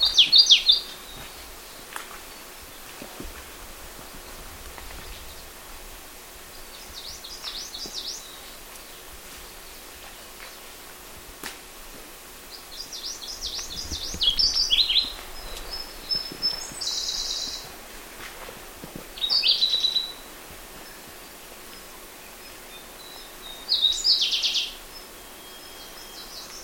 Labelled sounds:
Martens's Warbler (Phylloscopus omeiensis)
- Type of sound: song